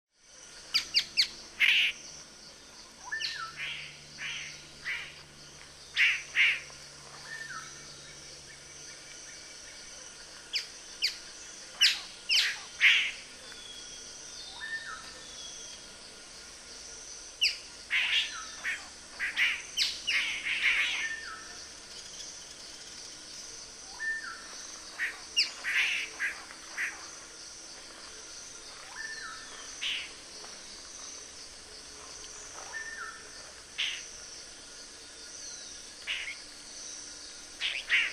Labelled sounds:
Red-billed Helmetshrike (Prionops caniceps)
- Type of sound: call
- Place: Bobiri Butterfly Reserve, Ghana
- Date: 2022-03-20 09:00